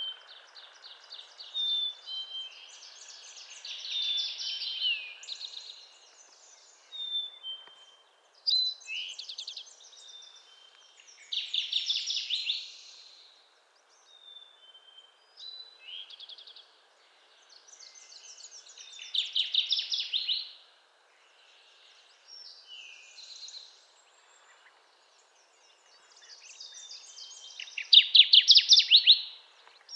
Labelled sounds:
Kirtland's Warbler (Setophaga kirtlandii)
- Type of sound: song